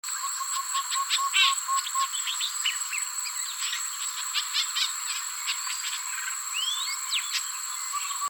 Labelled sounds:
Ashy Woodswallow (Artamus fuscus)
- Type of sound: song
- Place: Tambon Ban Pao, Amphoe Mueang Lampang, Chang Wat Lampang, Thailand
- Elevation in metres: 240
- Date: 2016-11-07 16:30